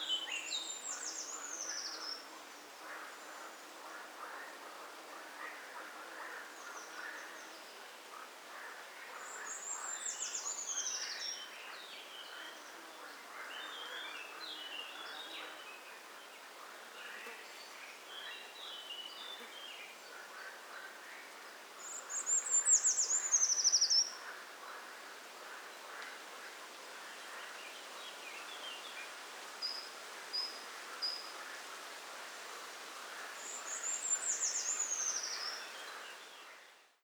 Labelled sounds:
Eurasian Treecreeper (Certhia familiaris)
- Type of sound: song